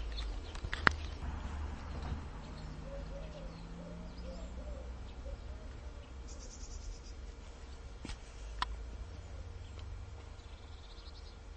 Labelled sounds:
Eurasian Tree Sparrow (Passer montanus)
- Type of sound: call